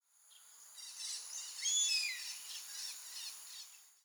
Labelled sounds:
Crested Honey Buzzard (Pernis ptilorhynchus)
- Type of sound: call
- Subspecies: torquatus
- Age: adult
- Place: Rail Corridor, Bukit Timah, Singapore
- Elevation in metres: 20
- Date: 2022-05-26 09:30